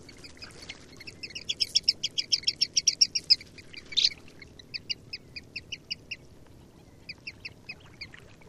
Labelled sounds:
Least Sandpiper (Calidris minutilla)
- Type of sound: duet
- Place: Nisland Marina, Salton Sea, California, United States
- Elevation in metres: 0
- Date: 2008-01-08 17:30